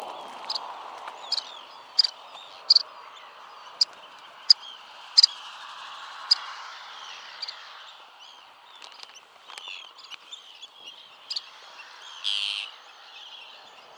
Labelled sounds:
Red-necked Phalarope (Phalaropus lobatus)
- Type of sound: flight call
- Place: Rif, Iceland
- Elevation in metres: 10
- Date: 2018-07-17 18:00